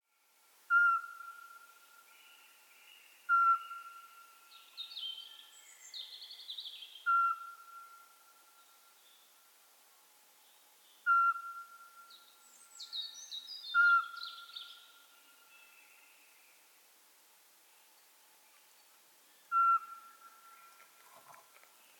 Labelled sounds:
Eurasian Pygmy Owl (Glaucidium passerinum)
- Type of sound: song
- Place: Stolowe Mts. National Park, kłodzki, Województwo dolnośląskie, Poland
- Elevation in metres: 700
- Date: 2023-06-01 21:45